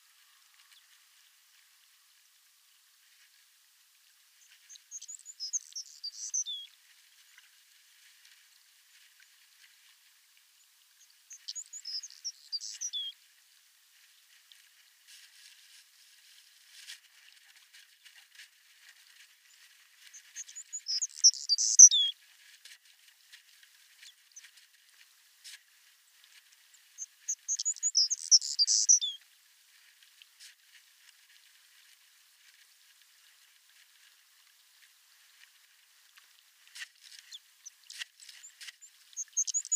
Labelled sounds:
Savannah Sparrow (Passerculus sandwichensis)
- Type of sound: song